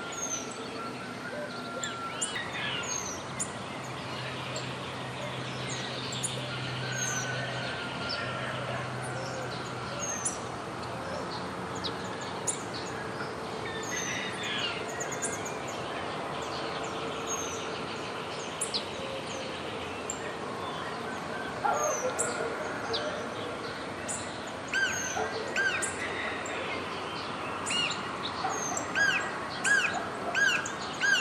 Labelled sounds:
Green-barred Woodpecker (Colaptes melanochloros)
- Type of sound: song